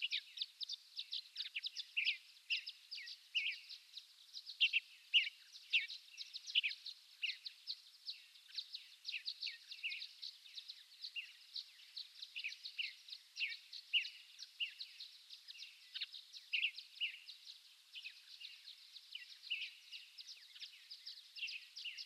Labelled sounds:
Western Bluebird (Sialia mexicana)
- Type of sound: dawn song